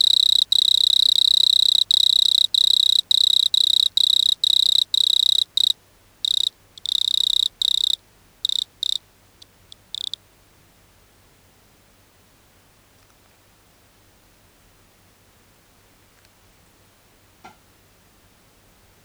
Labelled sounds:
Wood Cricket (Nemobius sylvestris)
- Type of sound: courtship song